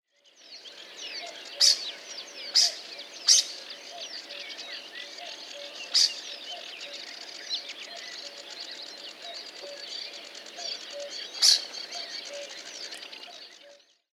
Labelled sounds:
Common Starling (Sturnus vulgaris)
- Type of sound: call
- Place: Sala Municipality, Västmanland County, Sweden
- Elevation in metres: 60
- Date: 2022-06-05 04:00